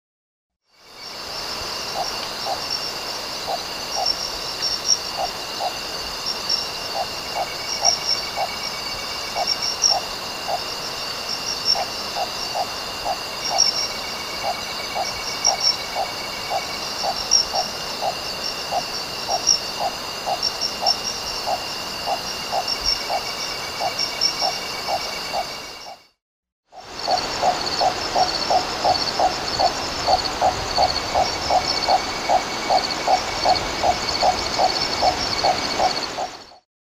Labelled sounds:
Large-tailed Nightjar (Caprimulgus macrurus)
- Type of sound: call
- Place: Varirata NP picnic site, Kairuku-Hiri, Central Province, Papua New Guinea
- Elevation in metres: 750
- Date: 1993-09-27 22:00
- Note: Bird was sitting on gravel in parking lot